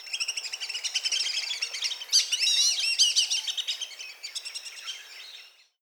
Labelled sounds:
Black-bellied Whistling Duck (Dendrocygna autumnalis)
- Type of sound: call, flight call
- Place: Mana Dulce, Cundinamarca, Colombia
- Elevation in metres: 380
- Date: 2020-06-05 06:00